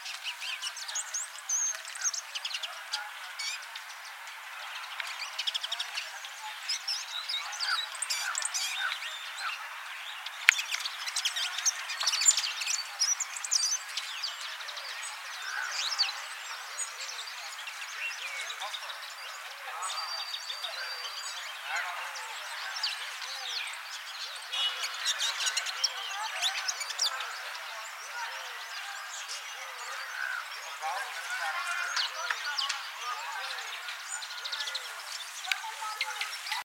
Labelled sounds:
Hunter's Sunbird (Chalcomitra hunteri)
- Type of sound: song